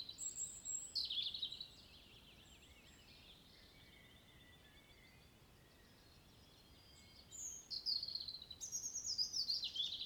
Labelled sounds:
European Robin (Erithacus rubecula)
- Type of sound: song